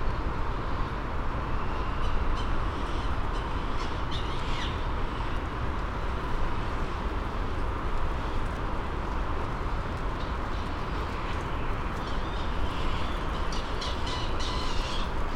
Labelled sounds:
Bonin Petrel (Pterodroma hypoleuca)